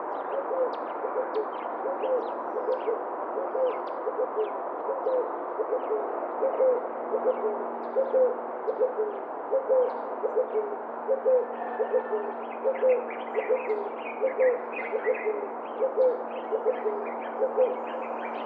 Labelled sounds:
Red-eyed Dove (Streptopelia semitorquata)
- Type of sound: song
- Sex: male
- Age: adult
- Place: Naivasha Town (near Naivasha), Naivasha, Nakuru County, Kenya
- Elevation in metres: 1900
- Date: 2022-04-14 07:30